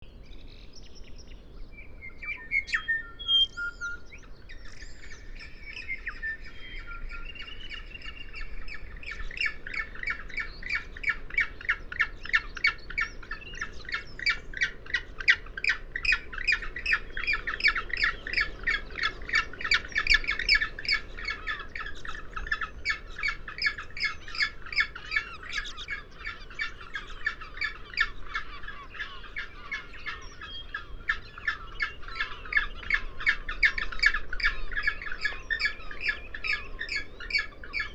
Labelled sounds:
Yellow-eyed Penguin (Megadyptes antipodes)
- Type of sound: song
- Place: Ahuriri Flat, Clutha District, Otago, New Zealand
- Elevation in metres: 30
- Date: 2013-10-12 07:00